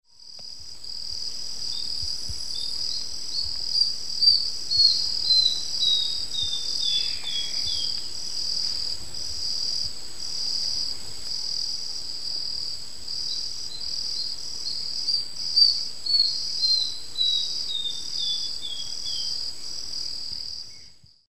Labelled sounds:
Cinnamon Neopipo (Neopipo cinnamomea)
- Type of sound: song
- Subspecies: cinnamomea
- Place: Loreto: 3 km SE of Jeberos, Peru
- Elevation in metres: 165